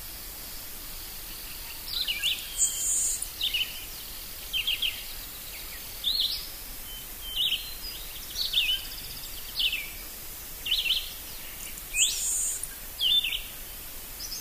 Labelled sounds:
Red-eyed Vireo (Vireo olivaceus)
- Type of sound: song